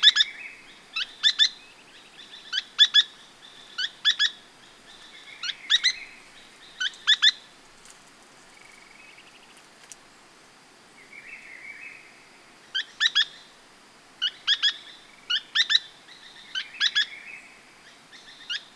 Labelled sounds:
Spix's Spinetail (Synallaxis spixi)
- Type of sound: canto